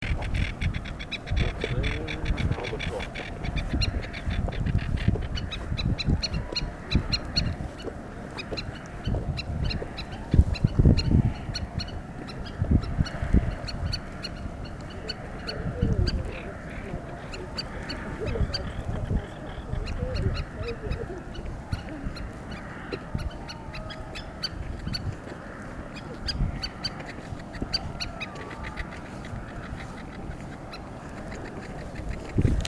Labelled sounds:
Antarctic Tern (Sterna vittata)
- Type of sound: call
- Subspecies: georgiae
- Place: Grytviken, South Georgia, United Kingdom
- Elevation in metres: 0
- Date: 2016-04-01 10:00